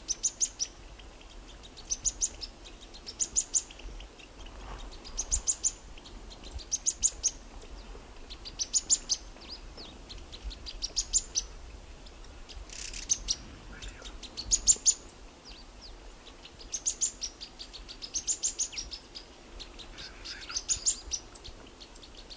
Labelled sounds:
Streaked Xenops (Xenops rutilans)